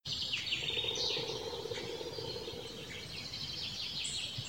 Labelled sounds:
Black Woodpecker (Dryocopus martius)
- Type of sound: drumming
- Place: Klokočevik, Općina Garčin, Brodsko-posavska županija, Croatia
- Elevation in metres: 200
- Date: 2021-04-30 09:00